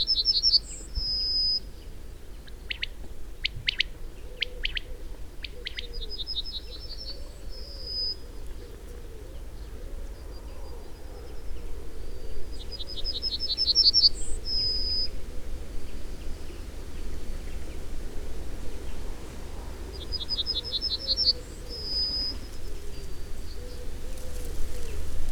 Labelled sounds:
Yellowhammer (Emberiza citrinella)
- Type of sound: song
- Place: Ryedale District (near Helperthorpe), North Yorkshire, England, United Kingdom
- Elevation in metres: 80
- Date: 2012-07-29 07:35